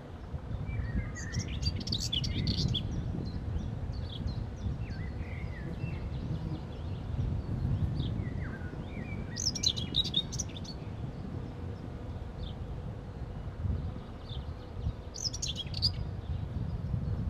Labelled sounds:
Common Whitethroat (Curruca communis)
- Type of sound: song
- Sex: male
- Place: Drohovyzh, Mykolaivs'kyi district, L'vivs'ka oblast, Ukraine
- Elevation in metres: 260
- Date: 2021-05-23 11:30